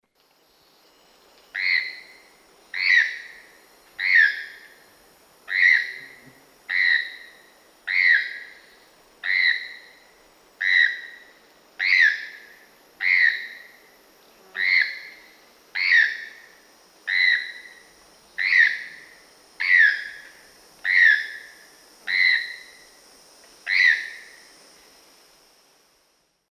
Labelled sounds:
Choco Toucan (Ramphastos brevis)
- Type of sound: song
- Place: Esmeraldas: Corriente Grande, Salto del Bravo, Río Bravo, Ecuador
- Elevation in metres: 90
- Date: 2001-03-27